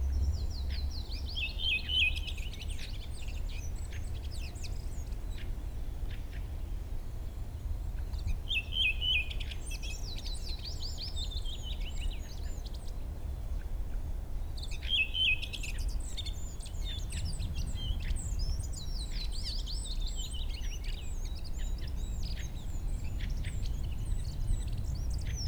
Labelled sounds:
Redwing (Turdus iliacus)
- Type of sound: song